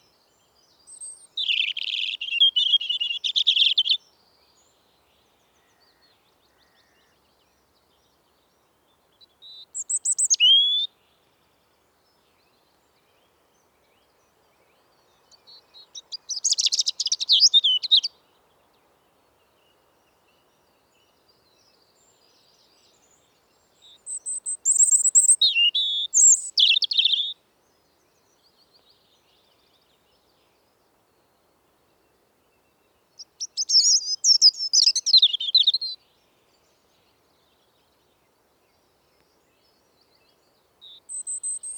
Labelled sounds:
European Robin (Erithacus rubecula)
- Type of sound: song